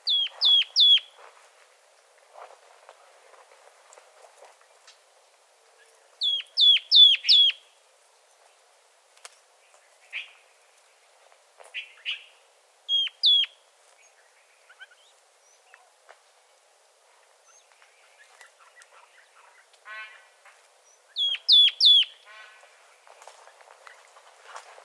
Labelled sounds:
White-naped Tit (Machlolophus nuchalis)
- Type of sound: song